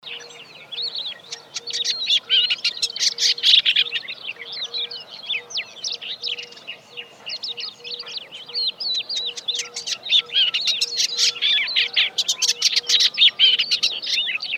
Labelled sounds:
Eastern Olivaceous Warbler (Iduna pallida)
- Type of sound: song
- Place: Lesbos, North Aegean Region, Decentralized Administration of the Aegean, Greece
- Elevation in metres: 200
- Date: 2007-05-06 06:00
- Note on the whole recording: Recorded with a Sound Devices 702 and a Senheisser ME67 shotgun. Sound level normalised to -3dB. Volume of background noise reduced manually using Spectral Layer's Pro